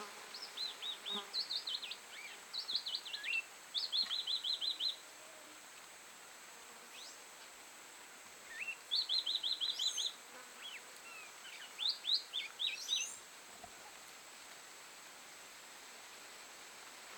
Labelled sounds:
Masked Gnatcatcher (Polioptila dumicola)
- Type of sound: song